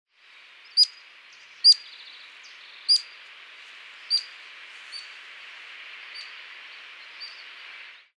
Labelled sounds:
Giant Hummingbird (Patagona gigas)
- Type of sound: call
- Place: El Yeso road (lower part), Región Metropolitana, Chile
- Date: 2018-11-30 07:00